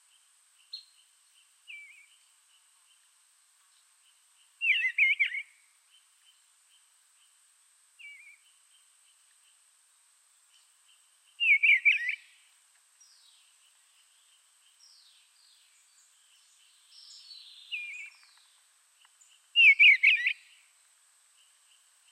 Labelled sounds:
Eastern Bluebird (Sialia sialis)